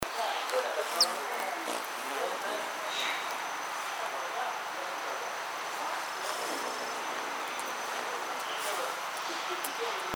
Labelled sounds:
Black-bellied Thorntail (Discosura langsdorffi)
- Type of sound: call
- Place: Manu Wildlife Centre, Madre de Dios, Peru
- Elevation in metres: 250
- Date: 2011-07-05 16:50
- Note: Alarm note from male while perching in a Verbena flowers at lodge dining hall. Flew upon my approach. Photo: